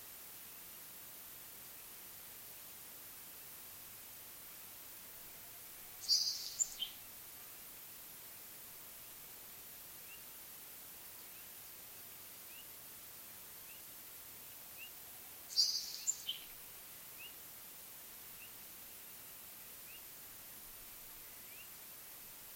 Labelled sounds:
Nelson's Sparrow (Ammospiza nelsoni)
- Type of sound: song